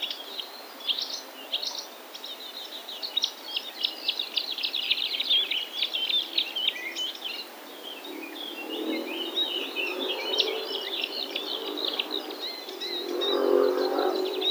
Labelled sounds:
Marsh Warbler (Acrocephalus palustris)